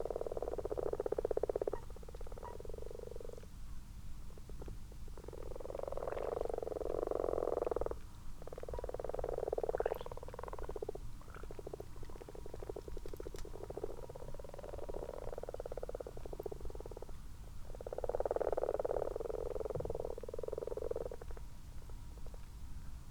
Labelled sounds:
Common Frog (Rana temporaria)
- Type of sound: advertisement call